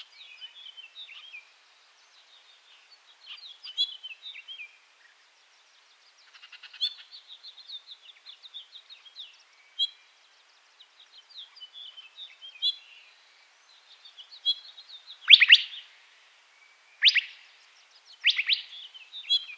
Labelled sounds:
Hooded Oriole (Icterus cucullatus)
- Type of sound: call